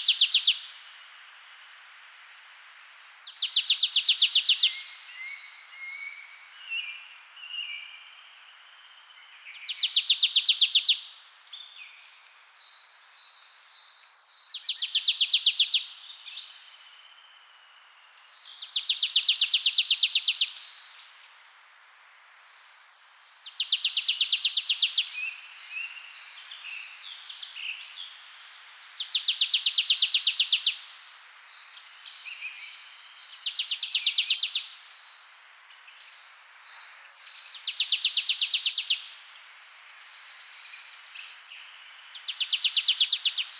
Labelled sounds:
Marsh Tit (Poecile palustris)
- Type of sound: song